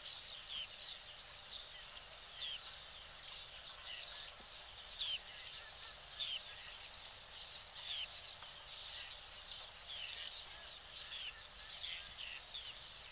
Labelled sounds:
Yellow-crowned Bishop (Euplectes afer)